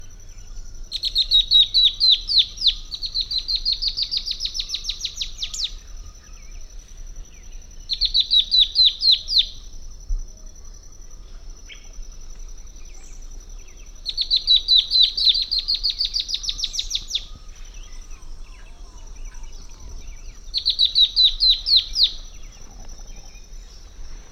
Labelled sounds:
Black-throated Antbird (Myrmophylax atrothorax)
- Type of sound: duet, song
- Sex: female, male
- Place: Bolpebra, Pando, Peru
- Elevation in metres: 240
- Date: 2021-10-09 06:57